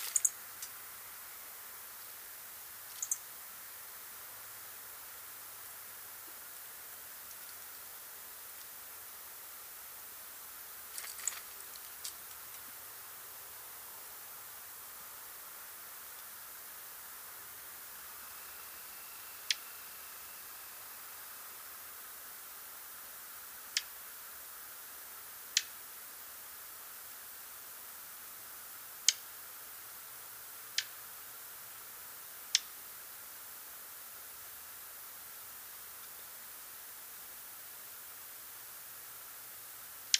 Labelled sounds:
Dark-eyed Junco (Junco hyemalis)
- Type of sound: call